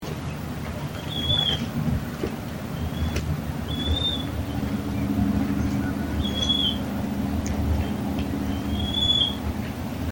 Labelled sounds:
Western Wood Pewee (Contopus sordidulus)
- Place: Los Corralitos, San Cristóbal de las Casas, Chiapas, Mexico
- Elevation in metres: 2300
- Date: 2023-05-07